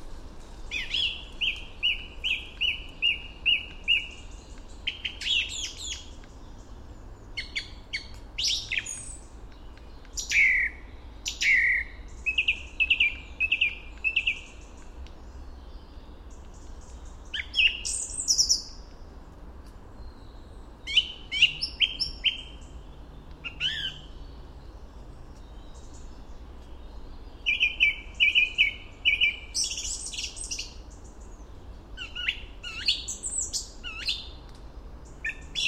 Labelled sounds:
Song Thrush (Turdus philomelos)
- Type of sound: song